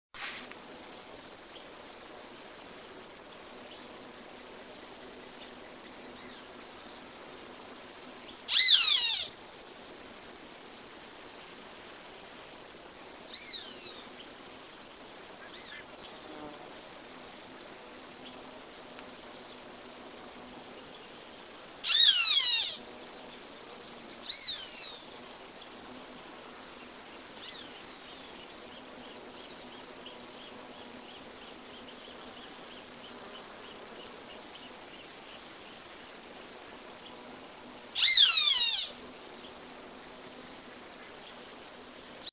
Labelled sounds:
Roadside Hawk (Rupornis magnirostris)
- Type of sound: call
- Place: Casa del Sol Naciente, San Agustin, Huila, Colombia
- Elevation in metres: 200
- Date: 2011-05-22 08:00